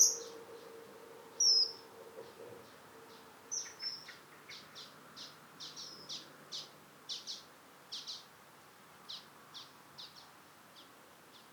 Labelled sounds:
Common Kingfisher (Alcedo atthis)
- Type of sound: song